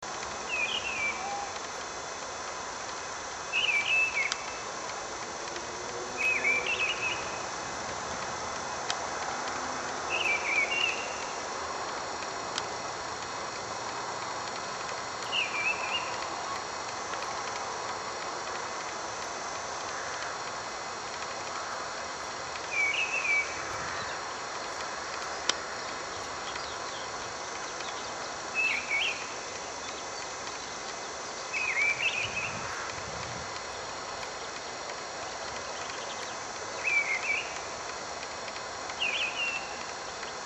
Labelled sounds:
Mistle Thrush (Turdus viscivorus)
- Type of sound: song
- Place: Marbæk plantage, Esbjerg Municipality, Region Syddanmark, Denmark
- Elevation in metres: 20
- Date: 2009-03-01